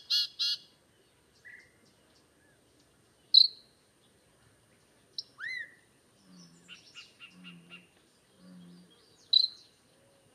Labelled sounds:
Yellow-breasted Chat (Icteria virens)
- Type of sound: song